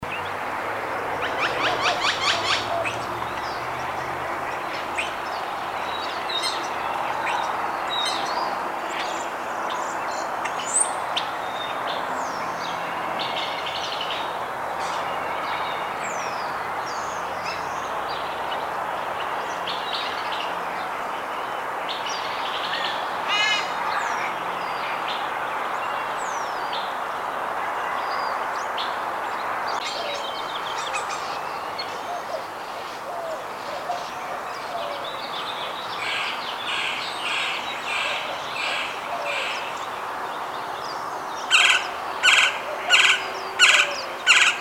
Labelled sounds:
Gila Woodpecker (Melanerpes uropygialis)
- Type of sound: call
- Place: Brawley, Imperial County, California, United States
- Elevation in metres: -60
- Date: 1999-04-25 13:45